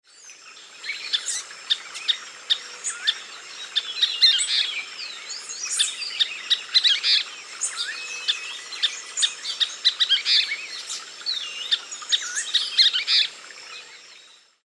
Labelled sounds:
Grey-capped Flycatcher (Myiozetetes granadensis)
- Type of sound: dawn song
- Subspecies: occidentalis
- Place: Esmeraldas: Playa de Oro, village and vicinity, Río Santiago, Ecuador
- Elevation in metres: 60
- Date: 1997-12-02